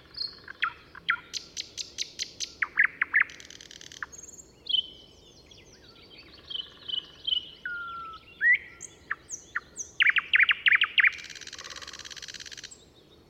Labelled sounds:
Thrush Nightingale (Luscinia luscinia)
- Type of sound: song